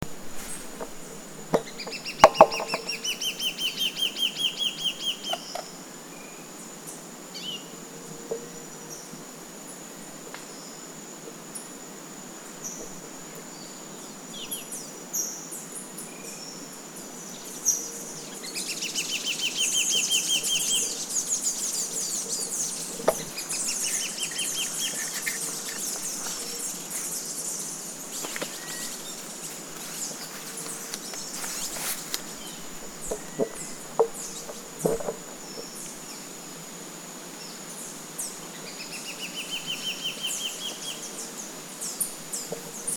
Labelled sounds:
Green-backed Becard (Pachyramphus viridis)
- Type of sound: song
- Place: Ipê - Belmonte, Bahia, Brazil
- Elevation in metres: 80
- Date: 2015-05-21 07:00